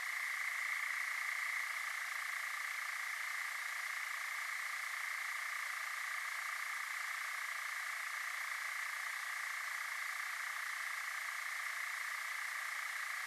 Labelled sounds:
European Nightjar (Caprimulgus europaeus)
- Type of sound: song